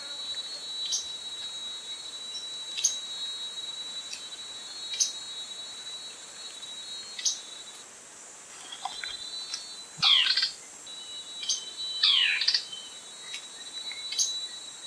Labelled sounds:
Moustached Wren (Pheugopedius genibarbis)
- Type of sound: alarm call, call
- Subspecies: genibarbis
- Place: Reserva Biológica de Pedra Talhada, Quebrangulo, Alagoas, Brazil
- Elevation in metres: 600
- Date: 2022-01-10 8:54